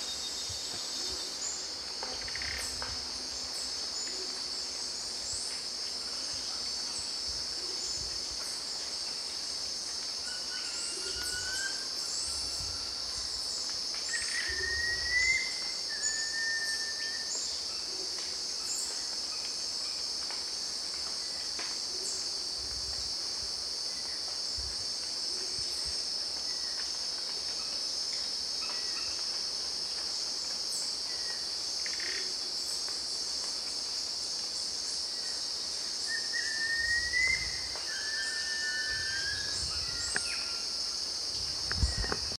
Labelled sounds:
Western Striolated Puffbird (Nystalus obamai)
- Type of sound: song